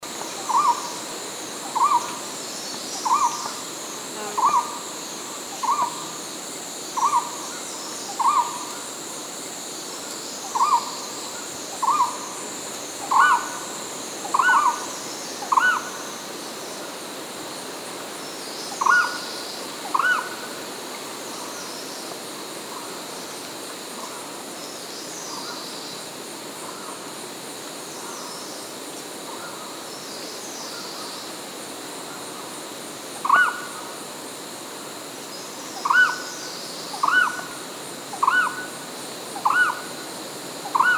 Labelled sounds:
Necklaced Barbet (Psilopogon auricularis)
- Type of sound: song
- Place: east of Ho Tuyen Lam Lake, Dalat Plateau, Lam Ha District, Lâm Đồng, Vietnam
- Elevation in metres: 1500
- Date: 2014-03-08 11:50